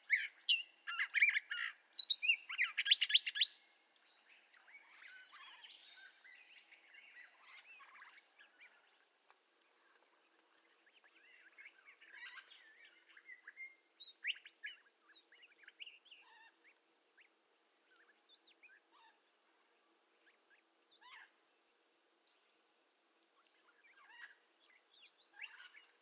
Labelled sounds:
Curve-billed Thrasher (Toxostoma curvirostre)